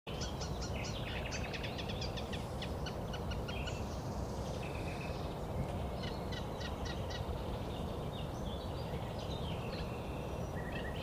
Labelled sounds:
African Reed Warbler (Acrocephalus baeticatus)
- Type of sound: song
- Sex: male
- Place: parque del alamillo, sevilla, andalucía, Spain
- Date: 2015-05-13
- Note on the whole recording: Este gran parque periurbano contiene principalmente vegetación autóptona de muchas variedades y además se ha aprovechado la cercanía del río para hacer dos lagunas permanentes. Fruto de todo ésto contiene una gran diversidad de fauna